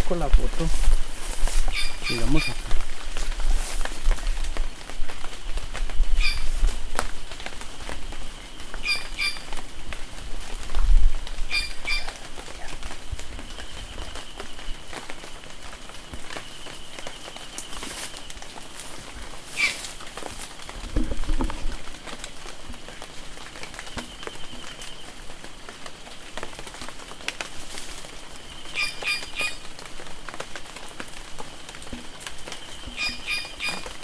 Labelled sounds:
Inca Jay (Cyanocorax yncas)
- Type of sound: song